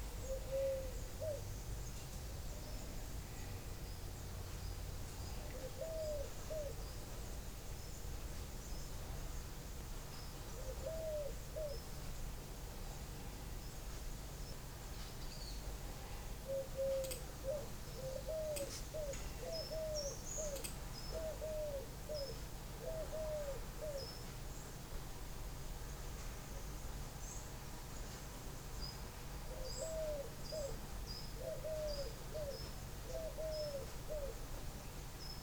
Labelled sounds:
Eurasian Collared Dove (Streptopelia decaocto)
- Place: Cuenca Alta del Manzanares (near Soto del Real), Madrid, Comunidad de Madrid, Spain
- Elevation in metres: 950
- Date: 2023-06-21 08:30